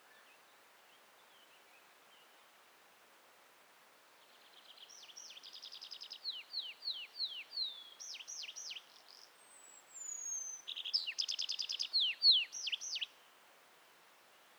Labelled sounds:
Tree Pipit (Anthus trivialis)
- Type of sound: song